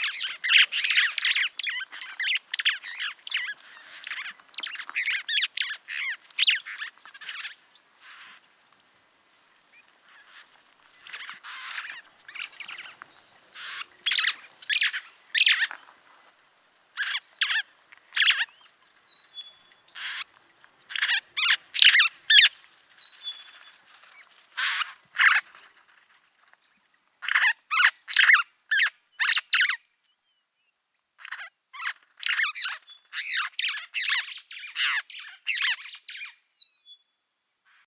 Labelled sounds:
White-browed Sparrow-Weaver (Plocepasser mahali)
- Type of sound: call